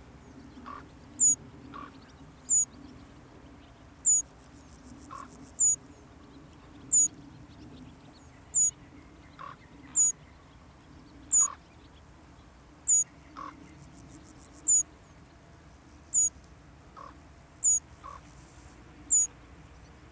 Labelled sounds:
Dunnock (Prunella modularis)
- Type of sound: call